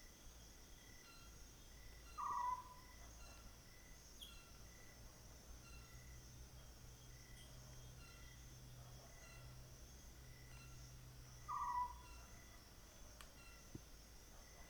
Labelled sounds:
African Scops Owl (Otus senegalensis)
- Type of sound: song